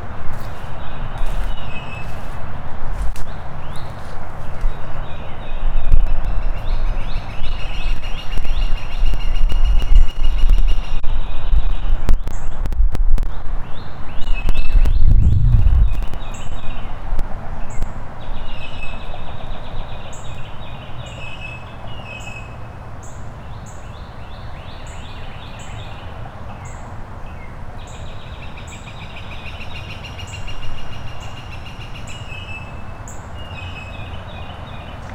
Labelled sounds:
Northern Flicker (Colaptes auratus)
- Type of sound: song